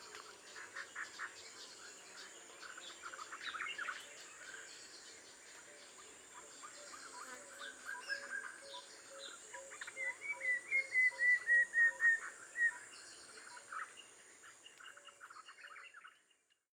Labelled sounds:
Kemp's Longbill (Macrosphenus kempi)
- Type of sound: song